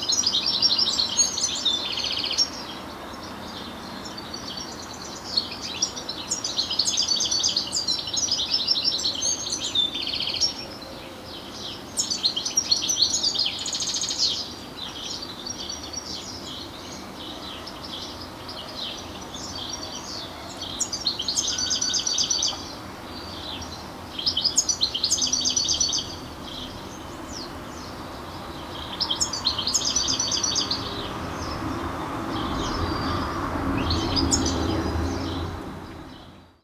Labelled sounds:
European Goldfinch (Carduelis carduelis)